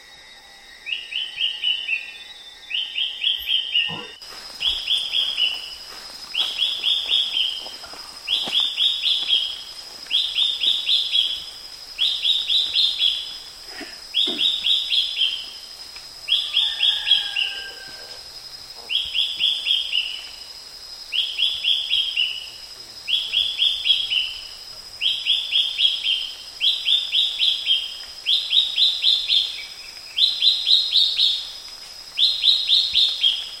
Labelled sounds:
Philippine Hawk-Cuckoo (Hierococcyx pectoralis)
- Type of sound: song
- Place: Mount Kitanglad, Mindanao, Philippines
- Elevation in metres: 2500
- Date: 2015-01-19 17:00